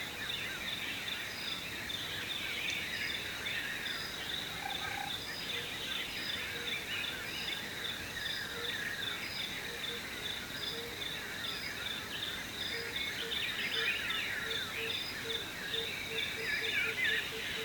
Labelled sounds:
African Broadbill (Smithornis capensis)